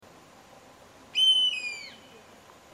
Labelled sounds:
Grey-lined Hawk (Buteo nitidus)
- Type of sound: call
- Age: adult
- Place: Lenguajeo Nueva Esperanza Puerto Quito, Pichincha, Ecuador
- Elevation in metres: 300
- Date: 2019-07-13 11:07